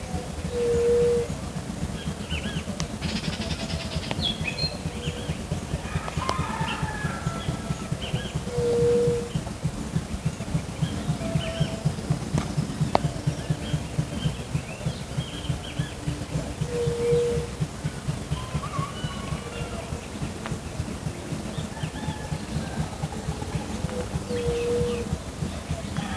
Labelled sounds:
White-tipped Dove (Leptotila verreauxi)
- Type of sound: call, song
- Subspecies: angelica
- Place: El Fuerte, Sinaloa, Mexico
- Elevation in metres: 130
- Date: 2019-08-18 11:00